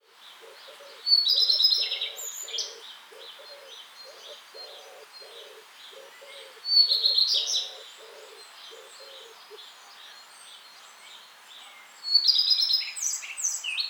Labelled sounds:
Common Redstart (Phoenicurus phoenicurus)
- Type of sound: song
- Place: Kreisfreie Stadt Frankfurt am Main (near Frankfurt am Main), Darmstadt, Hessen, Germany
- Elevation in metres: 100
- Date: 2021-05-20 16:30